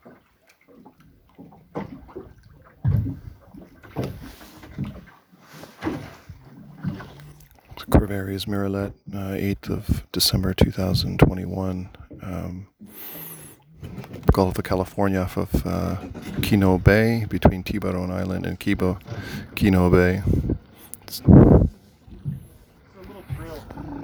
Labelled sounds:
Craveri's Murrelet (Synthliboramphus craveri)
- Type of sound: call